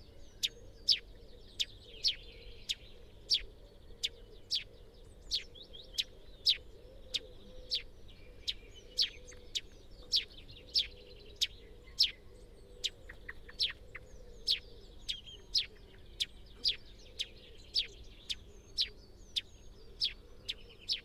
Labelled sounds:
Eurasian Tree Sparrow (Passer montanus)
- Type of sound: call